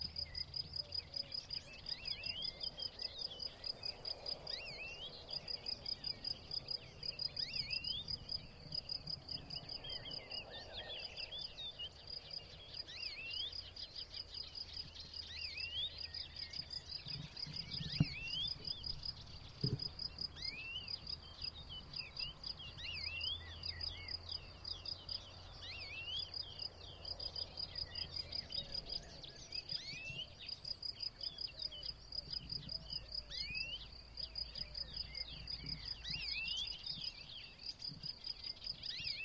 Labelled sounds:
European Greenfinch (Chloris chloris)
- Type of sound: call
- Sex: male
- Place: Lingé, Indre, Centre-Val de Loire, France
- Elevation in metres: 90
- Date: 2019-05-06 11:30
- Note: Bird calling from the top of a small tree, in an open space